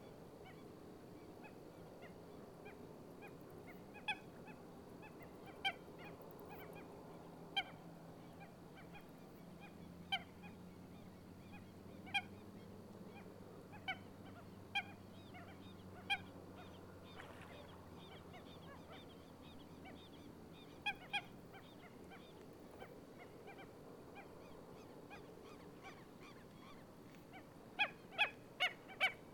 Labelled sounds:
White-backed Stilt (Himantopus melanurus)